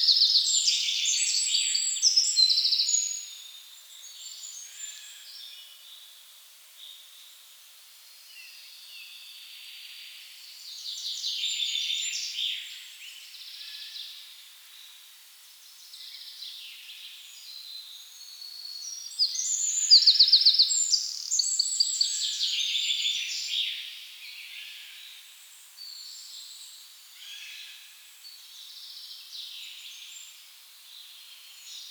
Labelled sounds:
Eurasian Wren (Troglodytes troglodytes)
- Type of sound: song